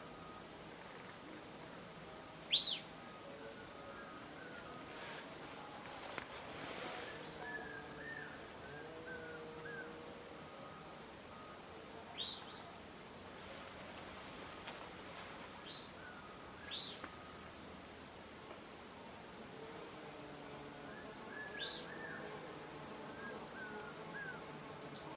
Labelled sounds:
White-crested Elaenia (Elaenia albiceps)
- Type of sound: song
- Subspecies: griseigularis
- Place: Parque Universitario (PUEAR), Universidad Nacional de Loja, Loja, Ecuador
- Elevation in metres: 2279
- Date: 2011-04-23 09:45